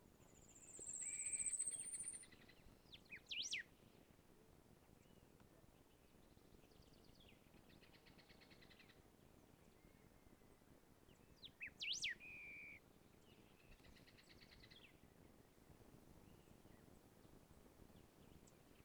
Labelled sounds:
Golden-billed Saltator (Saltator aurantiirostris)
- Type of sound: song
- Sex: male
- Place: Abra de Jaire, León, Doctor Manuel Belgrano Department, Jujuy, Argentina
- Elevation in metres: 1900
- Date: 2022-10-29 07:00
- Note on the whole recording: Veg. Bosque Montano